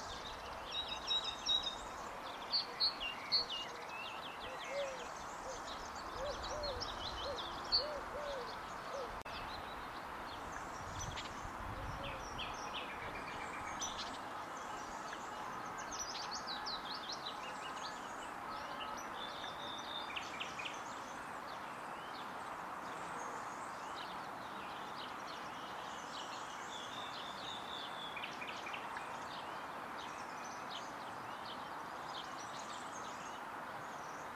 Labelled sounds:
Great Tit (Parus major)